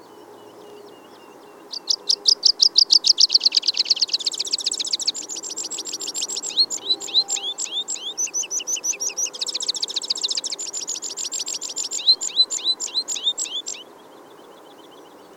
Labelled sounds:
Meadow Pipit (Anthus pratensis)
- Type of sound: song